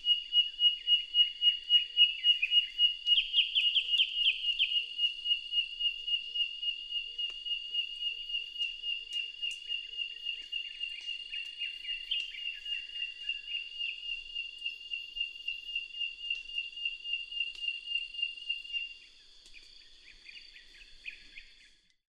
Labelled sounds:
Olive-green Camaroptera (Camaroptera chloronota)
- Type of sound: song